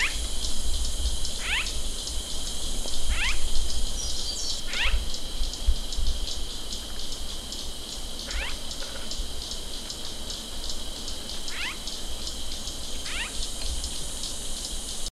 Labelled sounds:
Rufous Vanga (Schetba rufa)
- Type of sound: call